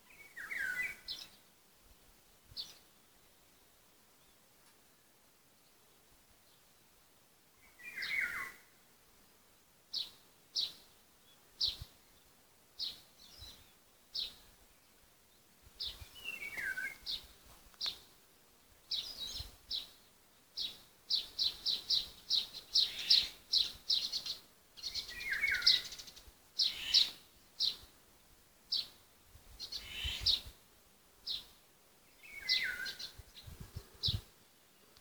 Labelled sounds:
Eurasian Golden Oriole (Oriolus oriolus)